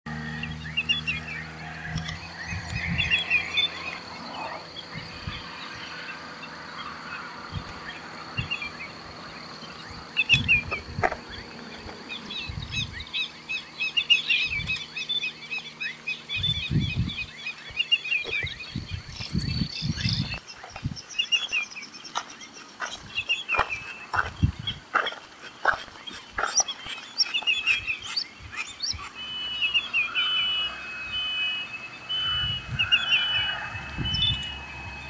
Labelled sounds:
Greater Yellowlegs (Tringa melanoleuca)
- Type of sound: song
- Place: Piscicultura - Goiânia, Goiânia, Goiás, Brazil
- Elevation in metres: 700
- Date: 2018-10-28 17:37